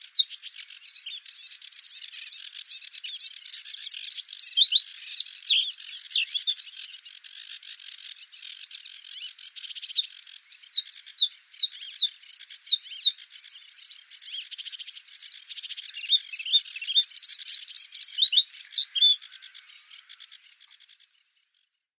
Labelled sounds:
Bluethroat (Luscinia svecica)
- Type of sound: song